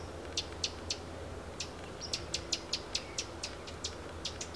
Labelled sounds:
Red Fox Sparrow (Passerella iliaca)
- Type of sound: call
- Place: Falmouth, Barnstable, Massachusetts, United States
- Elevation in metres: 30
- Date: 2013-11-17 10:00
- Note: Fox Sparrow (red) check call from inside thickets. There were one or two other Fox Sparrows nearby responding. Recording cut down slightly for time. Pic of bird making calls: